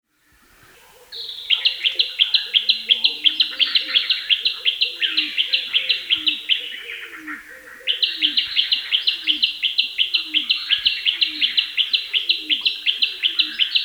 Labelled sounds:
Brown-headed Apalis (Apalis alticola)
- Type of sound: song
- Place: Nyachisala Forest, Kakoma, Mwinilunga, Northwestern Province, Zambia
- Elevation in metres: 1400
- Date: 2020-07-04